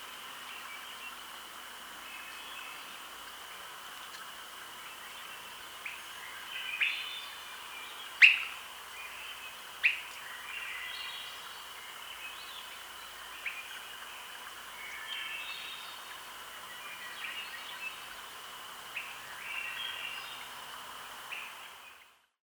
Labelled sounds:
Swainson's Thrush (Catharus ustulatus)